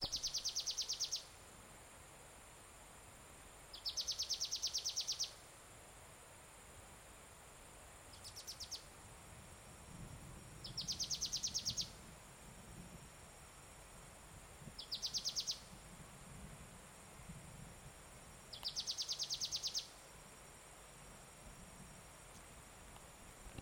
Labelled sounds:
Rufescent Prinia (Prinia rufescens)
- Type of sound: call
- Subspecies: extrema
- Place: Hulu Langat District (near Hulu Langat), Selangor, Malaysia
- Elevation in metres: 170
- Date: 2017-08-18 16:30
- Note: Recorded with Zoom H2N